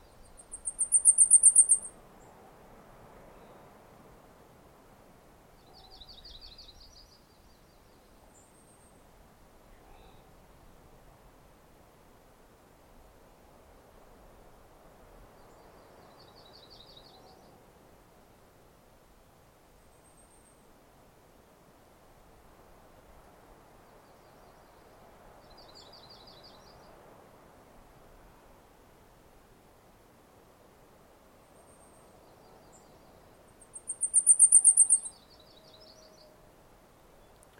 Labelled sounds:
Blackpoll Warbler (Setophaga striata)
- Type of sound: song